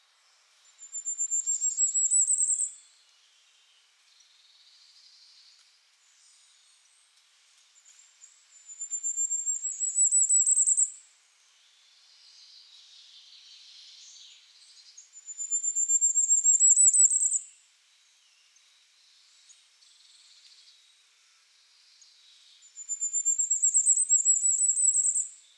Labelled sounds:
Common Firecrest (Regulus ignicapilla)
- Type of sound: call, song
- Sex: male
- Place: Ville-d'Avray, Hauts-de-Seine, Île-de-France, France
- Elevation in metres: 150
- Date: 2019-05-18 13:00